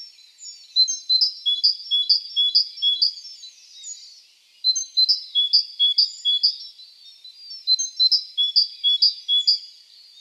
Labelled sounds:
Great Tit (Parus major)
- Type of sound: song